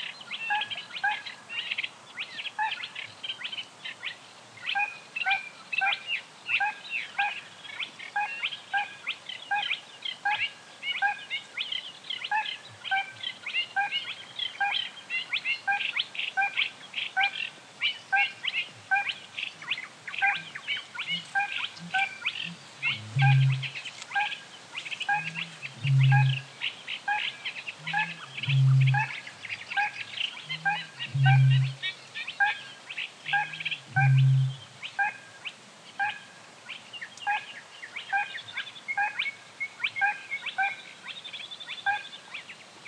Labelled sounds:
Little Crake (Zapornia parva)
- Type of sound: song